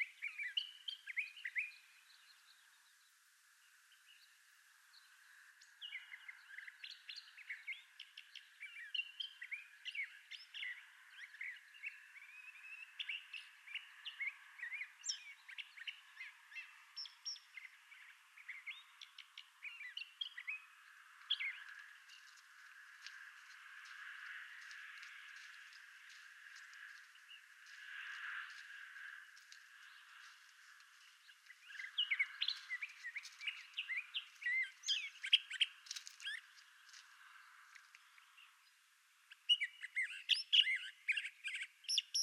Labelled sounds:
Curve-billed Thrasher (Toxostoma curvirostre)
- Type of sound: song